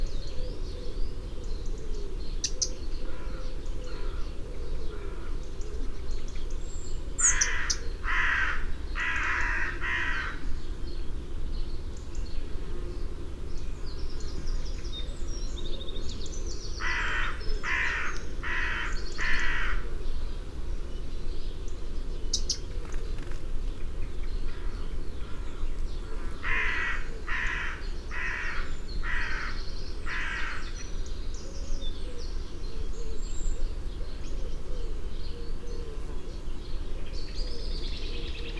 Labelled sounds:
Spotted Flycatcher (Muscicapa striata)
- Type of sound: call
- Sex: male
- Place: Ryedale District (near Helperthorpe), North Yorkshire, England, United Kingdom
- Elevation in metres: 80
- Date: 2010-07-10 06:15
- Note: Spotted flycatcher calls ... not filtered ... parabolic ... a few calls in a noisy background